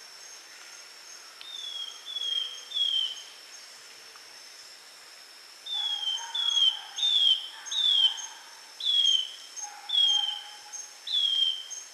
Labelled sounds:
Alagoas Antwren (Myrmotherula snowi)